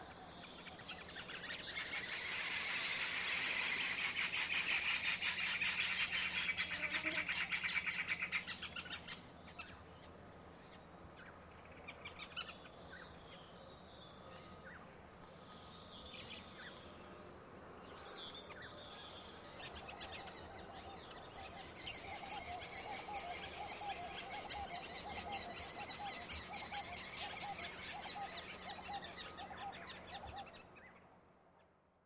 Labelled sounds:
Brown Babbler (Turdoides plebejus)
- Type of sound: song
- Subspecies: platycirca
- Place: Boromo, Boucle du Mouhoun Region, Burkina Faso
- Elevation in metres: 240
- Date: 2017-10-19 17:00
- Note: About 10 birds foraging along the Mouhoun river